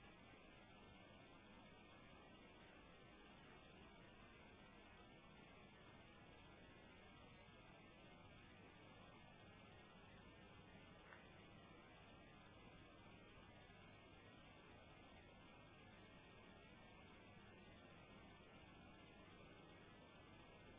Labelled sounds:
Blakiston's Fish Owl (Bubo blakistoni)
- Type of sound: duet